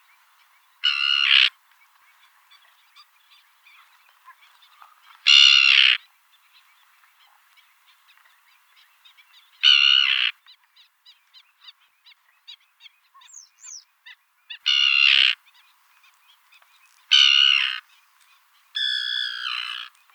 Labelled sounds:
Common Tern (Sterna hirundo)
- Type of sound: flight call
- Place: Castiglione della Pescaia, Provincia di Grosseto, Toscana, Italy
- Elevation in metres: 0
- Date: 2015-06-01 07:00